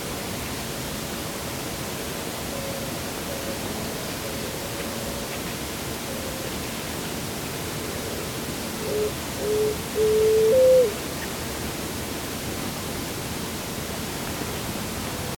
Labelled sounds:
West Peruvian Dove (Zenaida meloda)
- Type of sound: song